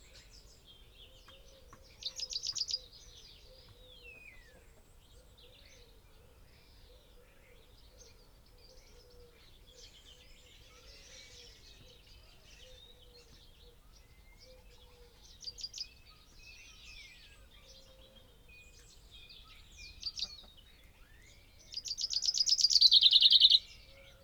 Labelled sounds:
Common Chaffinch (Fringilla coelebs)
- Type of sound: call, song
- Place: Ryedale District (near Helperthorpe), North Yorkshire, England, United Kingdom
- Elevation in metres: 80
- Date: 2016-02-28 06:47